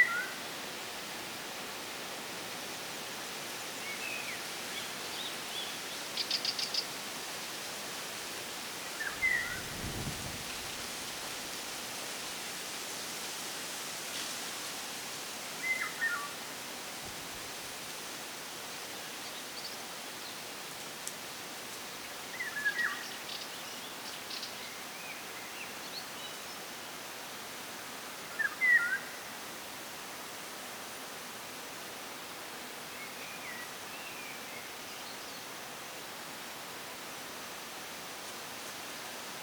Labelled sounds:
Eurasian Golden Oriole (Oriolus oriolus)
- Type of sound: song